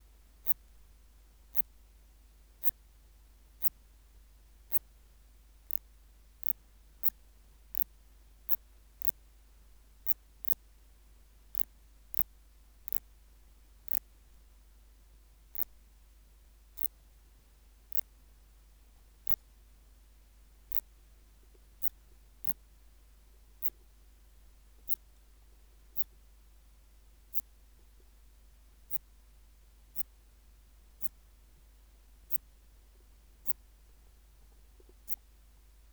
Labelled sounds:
Mediterranean Katydid (Phaneroptera nana)
- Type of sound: ? calling song
- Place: Baden-Württemberg, Heidelberg, 28 vii 2018, coll. Martina Heller, location:, Germany
- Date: 2018-08-29